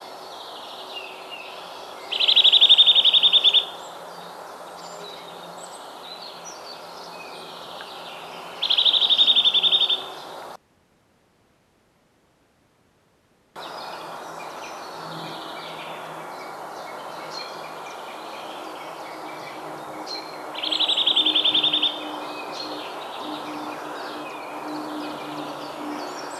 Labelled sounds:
Eurasian Nuthatch (Sitta europaea)
- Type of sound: call, song
- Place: Siebentischwald, Augsburg, Bavarian Swabia, Bavaria, Germany
- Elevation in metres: 500
- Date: 2014-03-25 09:30